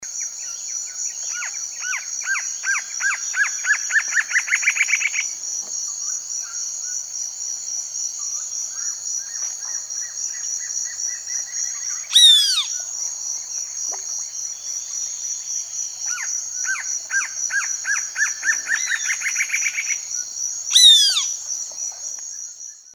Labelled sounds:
Black-crested Antshrike (Sakesphorus canadensis)
- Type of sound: Song
- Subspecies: loretoyacuensis
- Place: Anavilhanas Archipelago, Brazil
- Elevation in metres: 16
- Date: 2001-07-02 06:07
- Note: Edge of flooded igapó forest